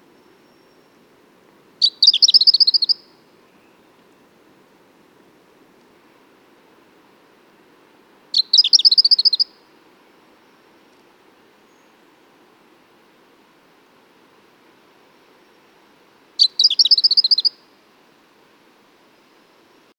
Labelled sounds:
Pink Robin (Petroica rodinogaster)
- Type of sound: song